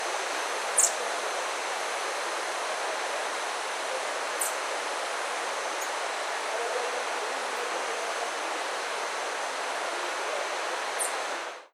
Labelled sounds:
Yellow-tufted Dacnis (Dacnis egregia)
- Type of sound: call
- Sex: male
- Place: Rio Claro reserve, San Francisco, Antioquia, Colombia
- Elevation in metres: 320
- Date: 2018-07-10 11:30